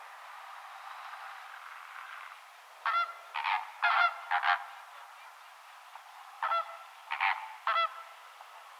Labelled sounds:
Greater Flamingo (Phoenicopterus roseus)
- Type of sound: nocturnal flight call
- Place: Osona (near Prats de Lluçanès), Barcelona, Catalunya, Spain
- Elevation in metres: 700
- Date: 2022-04-06 23:05